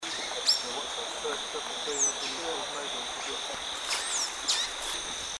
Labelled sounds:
Yellow-winged Tanager (Thraupis abbas)
- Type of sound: call
- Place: Finca Patracinio, Retalhuleu, Guatemala
- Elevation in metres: 750
- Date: 2013-03-04 16:00
- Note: A group of three birds foraging around a cecropia at the edge of a coffee plantation